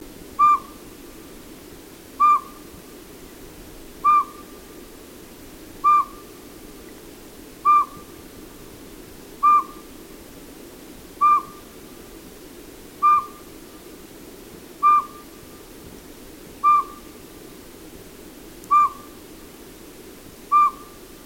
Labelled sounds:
Northern Pygmy Owl (Glaucidium californicum)
- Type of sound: call
- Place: Charlton Flat, Angeles National Forest, Los Angeles County, California, United States
- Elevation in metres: 1600
- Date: 2016-03-17 23:40